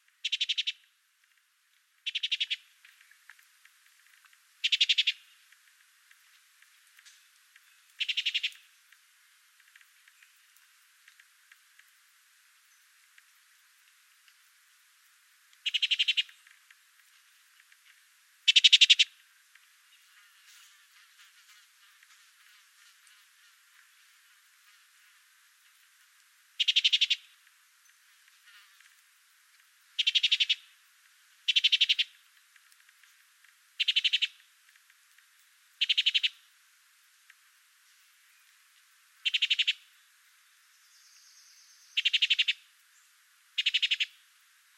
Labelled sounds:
Narrow-billed Tody (Todus angustirostris)
- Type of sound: call
- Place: Zapoten, Dominican Republic
- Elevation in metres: 2000
- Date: 2016-03-16 14:30